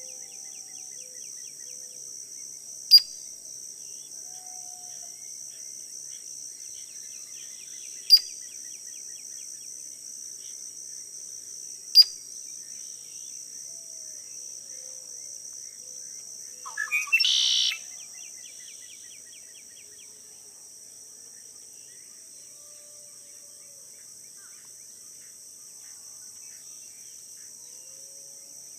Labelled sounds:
Red-winged Blackbird (Agelaius phoeniceus)